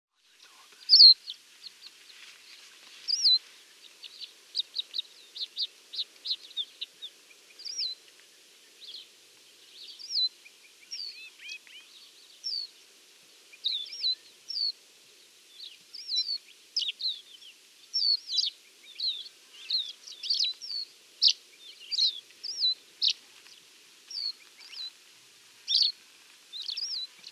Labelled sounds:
Red-capped Lark (Calandrella cinerea)
- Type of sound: call
- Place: Den Berg, Clanwilliam, Western Cape, South Africa
- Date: 2017-09-23 09:30